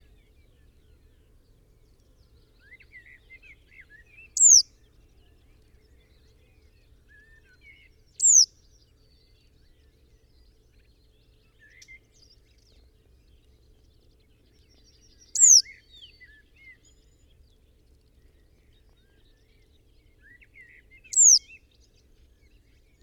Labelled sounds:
Western Yellow Wagtail (Motacilla flava)
- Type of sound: call
- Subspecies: flavissima
- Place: Ryedale District, (near Helperthorpe), North Yorkshire, England, United Kingdom
- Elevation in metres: 80
- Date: 2019-05-14 06:21